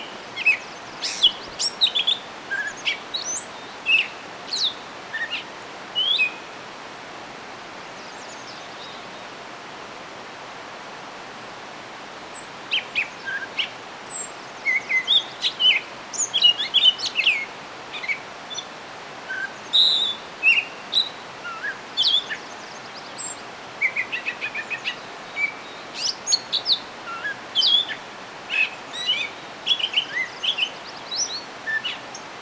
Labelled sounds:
Grey Catbird (Dumetella carolinensis)
- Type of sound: song
- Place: Thomas Canyon Campground, Elko County, Nevada, United States
- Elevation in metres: 2300
- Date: 2016-06-29 06:30
- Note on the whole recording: Rare in Nevada but this bird has been present the past several summers